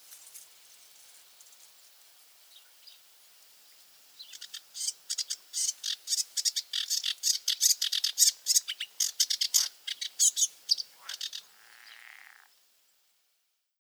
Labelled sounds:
Sedge Warbler (Acrocephalus schoenobaenus)
- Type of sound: song